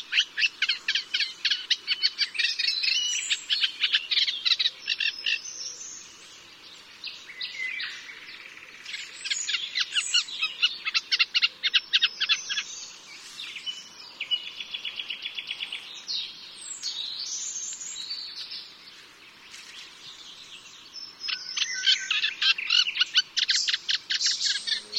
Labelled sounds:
African Reed Warbler (Acrocephalus baeticatus)
- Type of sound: song